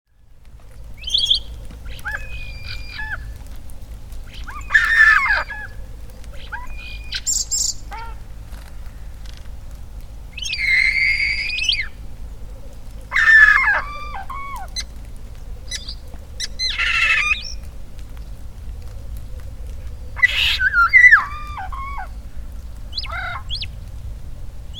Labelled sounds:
Common Starling (Sturnus vulgaris)
- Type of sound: song
- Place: Keikki, Iitti, Finland
- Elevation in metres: 80
- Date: 1989-04-11
- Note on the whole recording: List of imitates: 0:20 Golden Oriole 0:22 Red-necked Grebe 0:28 Common Crane 0:31 Common Tern 0:35 Mallard 0:41 Dunnock 0:45 Eurasian Curlew 0:57 Human voice! 1:03 European magpie